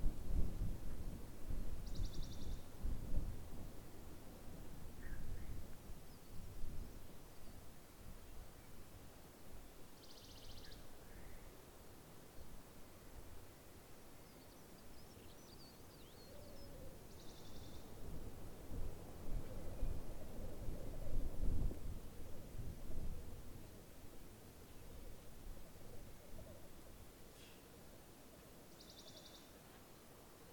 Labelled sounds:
Black Grouse (Lyrurus tetrix)
- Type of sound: song